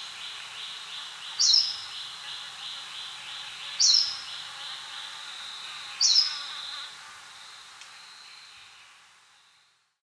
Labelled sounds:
Hume's Leaf Warbler (Phylloscopus humei)
- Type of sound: call